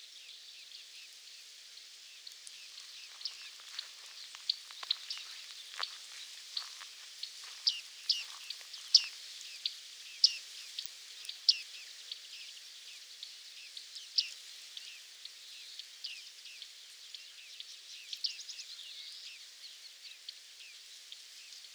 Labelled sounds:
Bearded Reedling (Panurus biarmicus)
- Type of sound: call
- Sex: male
- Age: adult
- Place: Segrià (near Utxesa), Lleida, Catalunya, Spain
- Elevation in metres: 150
- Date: 2023-03-26 10:42